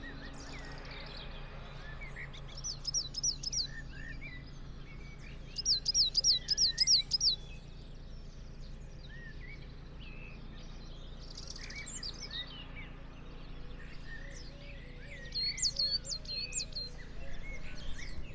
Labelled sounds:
Coal Tit (Periparus ater)
- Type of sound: song
- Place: Ryedale District (near Helperthorpe), North Yorkshire, England, United Kingdom
- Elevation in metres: 80
- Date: 2017-04-03 08:53